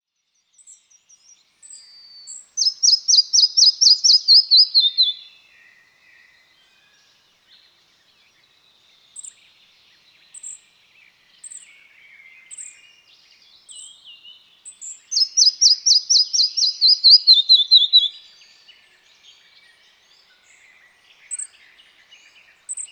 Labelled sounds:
Red-breasted Flycatcher (Ficedula parva)
- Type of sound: song
- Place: Dammsjön, Falun Municipality, Dalarnas län, Sweden
- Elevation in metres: 160
- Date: 2021-05-30 12:00